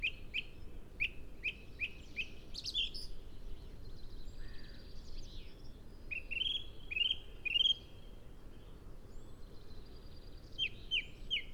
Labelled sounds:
Song Thrush (Turdus philomelos)
- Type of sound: song
- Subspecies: clarkei
- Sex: male
- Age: adult
- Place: Ryedale District (near Helperthorpe), North Yorkshire, England, United Kingdom
- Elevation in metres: 70
- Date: 2020-03-14 05:43
- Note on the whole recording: Song thrush song ... parabolic dpa 4060s to MixPre3 ... not filtered ... background noise